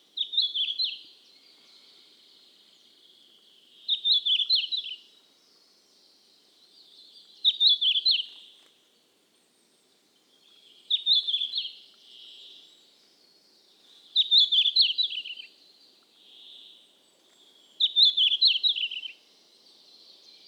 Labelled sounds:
Red-flanked Bluetail (Tarsiger cyanurus)
- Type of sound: song